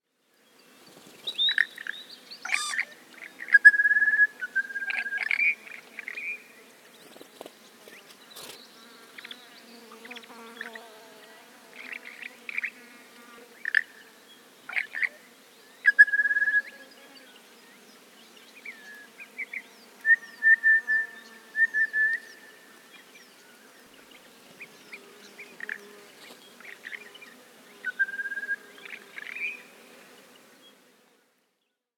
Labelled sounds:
Spiny-cheeked Honeyeater (Acanthagenys rufogularis)
- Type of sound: call, song
- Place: Gluepot, South Australia, Australia
- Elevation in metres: 70
- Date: 2016-09-01 08:30